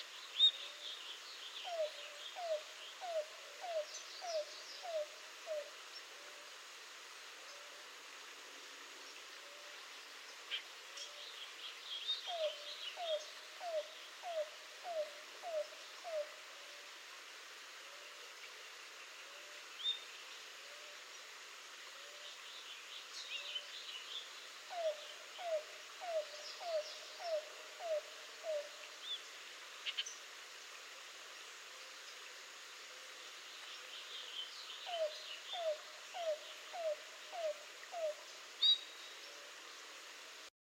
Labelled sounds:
Yellow-billed Cuckoo (Coccyzus americanus)
- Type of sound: song